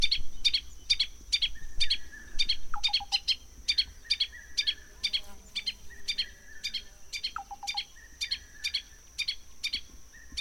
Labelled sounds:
Trilling Cisticola (Cisticola woosnami)
- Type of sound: call
- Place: Nyabushozi (near Village), Kiruhura, Western Region, Uganda
- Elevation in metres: 1300
- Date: 2005-11-17 11:00
- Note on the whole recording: No modification. Wooded savannah in Lake Mburo NP, but no exact coordinates